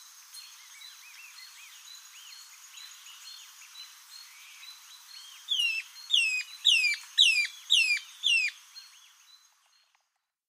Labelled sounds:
Rufous Gnateater (Conopophaga lineata)
- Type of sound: song